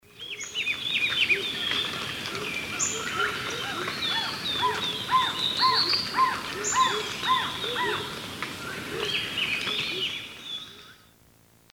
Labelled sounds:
Ecuadorian Trogon (Trogon mesurus)
- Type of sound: song
- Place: Loja: Tambo Negro 10 km E Macará, Ecuador
- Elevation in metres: 650
- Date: 1991-02-04 6:55